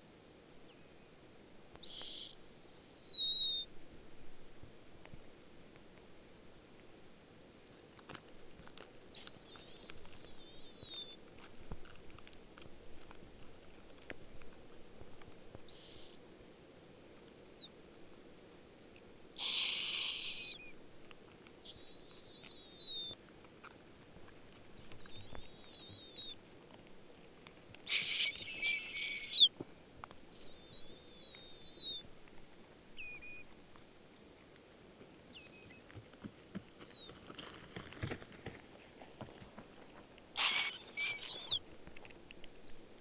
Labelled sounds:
Snowy Owl (Bubo scandiacus)